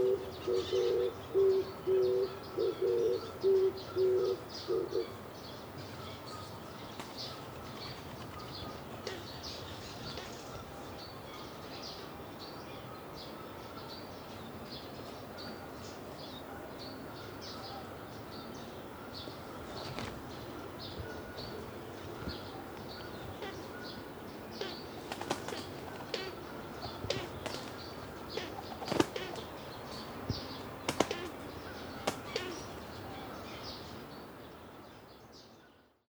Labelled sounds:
Oriental Turtle Dove (Streptopelia orientalis)